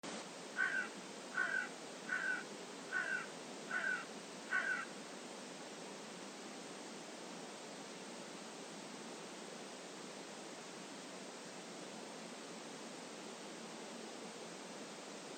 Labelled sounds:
Carrion Crow (Corvus corone)
- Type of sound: call
- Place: Augsburg, Siebenbrunn, wagu.wis, Germany
- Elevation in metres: 500
- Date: 2017-02-01 07:30
- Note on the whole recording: at the edge of mixed forest at a large meadow (mainly agriculturally unused) - sound was trapped -- "sessi3" "bus1out"